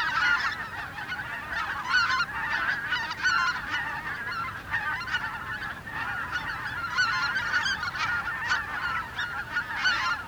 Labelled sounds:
Greater White-fronted Goose (Anser albifrons)
- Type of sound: flight call